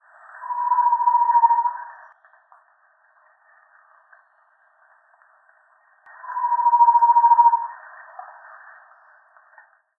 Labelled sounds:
Chestnut-winged Babbler (Cyanoderma erythropterum)
- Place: Krung Ching, Khao Luang National Park, Thailand
- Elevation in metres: 260
- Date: 2023-01-30 08:00